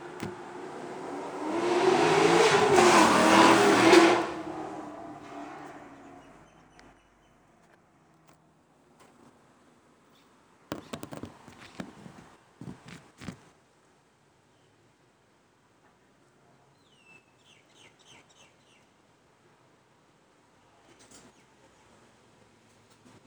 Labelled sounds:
Common Myna (Acridotheres tristis)
- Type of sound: song
- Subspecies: tristis
- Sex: male
- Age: adult
- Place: Collins St at Botany Rd (near Beaconsfield), Council of the City of Sydney, New South Wales, Australia
- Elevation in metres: 10
- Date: 2020-01-09 14:00
- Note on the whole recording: Sunny, medium density, street trees